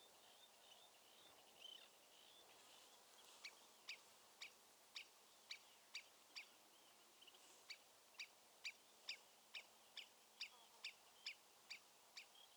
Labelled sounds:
Snow Bunting (Plectrophenax nivalis)